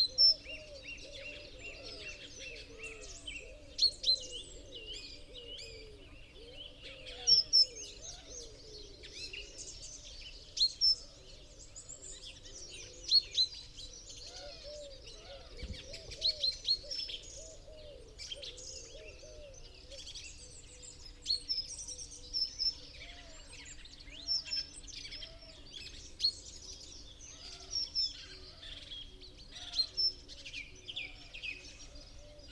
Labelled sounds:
Great Tit (Parus major)
- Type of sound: call